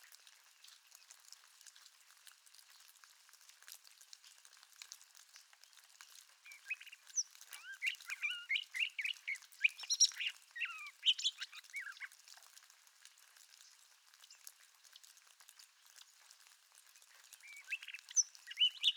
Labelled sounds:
Curve-billed Thrasher (Toxostoma curvirostre)
- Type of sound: song